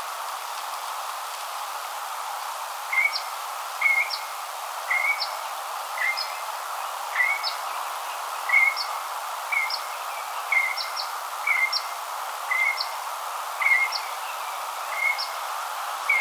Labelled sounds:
Great Grey Shrike (Lanius excubitor)
- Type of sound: song